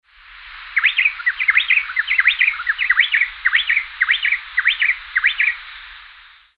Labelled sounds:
Buff-breasted Wren (Cantorchilus leucotis)
- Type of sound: song
- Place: Fazenda das Araras, Ruta Transpantaneira, Pocone, Mato Grosso, Brazil
- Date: 1992-02-17